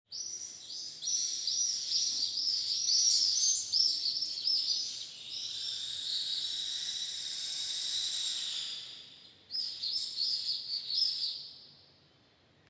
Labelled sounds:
Pallid Swift (Apus pallidus)
- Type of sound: call
- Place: San Giovanni in Fiore, Provincia di Cosenza, Calabria, Italy
- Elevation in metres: 950
- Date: 2023-05-26 19:50
- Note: J. - centro v